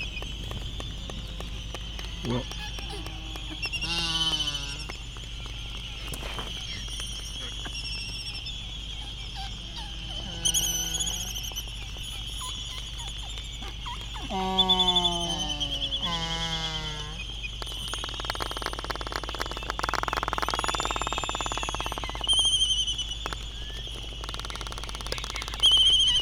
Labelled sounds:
Laysan Albatross (Phoebastria immutabilis)